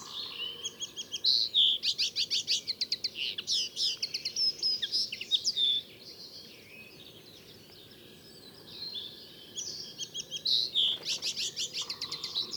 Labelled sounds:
Common Linnet (Linaria cannabina)
- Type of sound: song